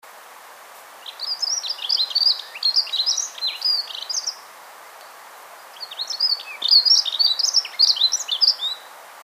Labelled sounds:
Dunnock (Prunella modularis)
- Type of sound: song
- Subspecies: obscura
- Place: Georgia Stepantsminda (Kazbegi), Caucasius Mountains, Georgia
- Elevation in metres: 2200
- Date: 2013-05-07 09:30